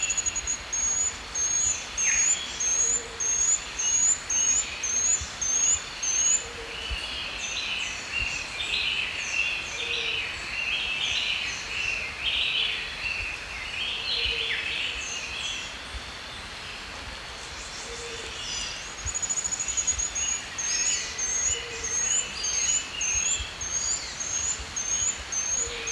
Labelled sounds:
Moustached Puffbird (Malacoptila mystacalis)
- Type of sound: song